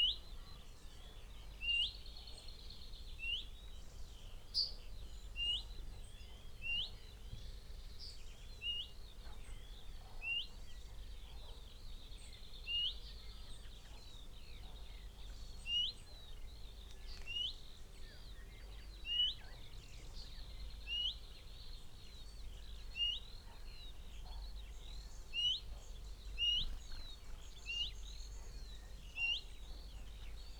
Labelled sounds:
Willow Warbler (Phylloscopus trochilus)